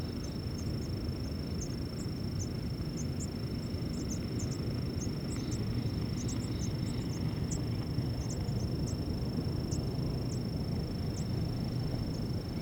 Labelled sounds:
American Redstart (Setophaga ruticilla)
- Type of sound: flight call
- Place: Westport, Bristol, Massachusetts, United States
- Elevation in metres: 0
- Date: 2013-09-05 07:30